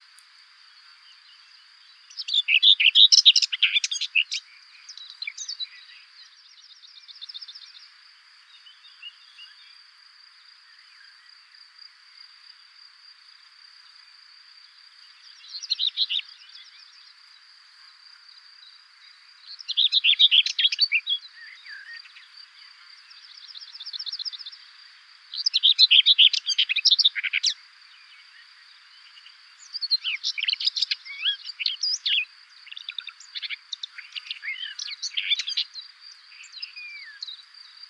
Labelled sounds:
Common Whitethroat (Curruca communis)
- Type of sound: call, song, subsong
- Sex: male
- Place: Firenzuola, Città Metropolitana di Firenze, Toscana, Italy
- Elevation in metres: 850
- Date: 2011-06-15 13:00